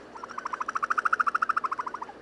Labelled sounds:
Common Ostrich (Struthio camelus)
- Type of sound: call
- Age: juvenile
- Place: Valley Mills, Bosque County, Texas, United States
- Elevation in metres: 200
- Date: 2020-07-01 15:30